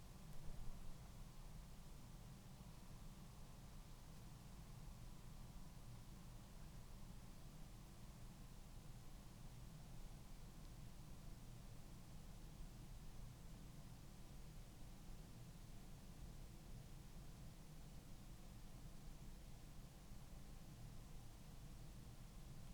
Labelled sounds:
Tawny Owl (Strix aluco)